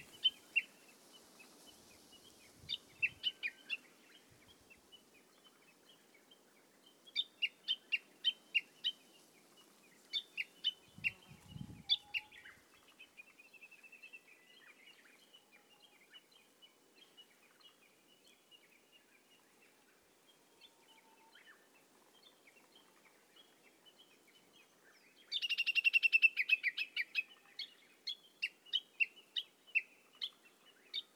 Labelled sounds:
Japanese Bush Warbler (Horornis diphone)